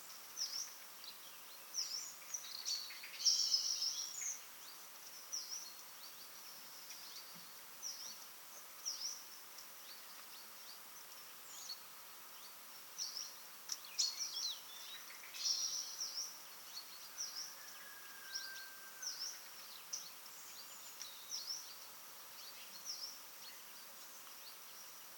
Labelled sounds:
Yellow-browed Warbler (Phylloscopus inornatus)
- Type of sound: call
- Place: Armorique Natural Regional Park (near Ouessant), Finistère, Bretagne, France
- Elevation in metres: 30
- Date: 2021-11-11 08:00